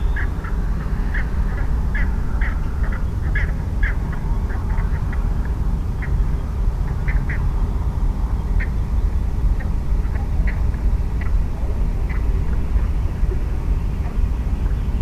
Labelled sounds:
Brant Goose (Branta bernicla)
- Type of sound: nocturnal flight call
- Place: Nationalparkzentrum Wattenmeer (near Cuxhaven), Niedersachsen, Germany
- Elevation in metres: 10
- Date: 2023-10-17 03:00